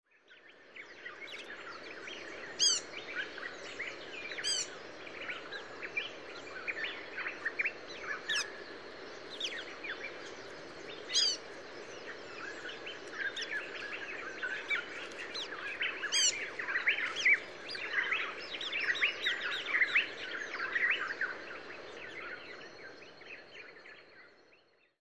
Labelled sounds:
Fiji White-eye (Zosterops explorator)
- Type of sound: call
- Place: Abaca, Koroyanitu Heritage Park, Viti Levu, Fiji
- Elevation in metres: 500
- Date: 2012-06-05 07:00